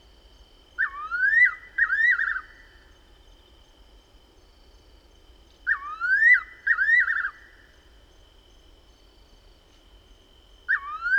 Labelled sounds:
Fiery-necked Nightjar (Caprimulgus pectoralis)
- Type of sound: song